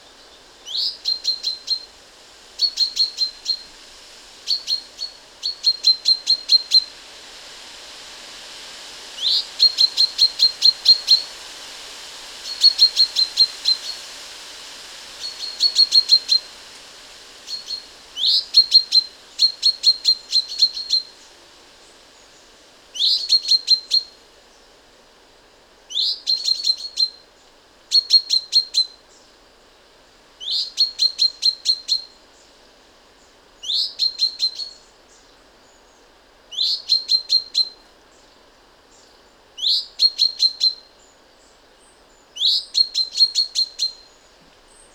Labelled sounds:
Common Chaffinch (Fringilla coelebs)
- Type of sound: call
- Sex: male
- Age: adult
- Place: Vigneux-de-Bretagne, Loire-Atlantique, Pays de la Loire, France
- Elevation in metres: 80
- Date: 2017-06-05 15:35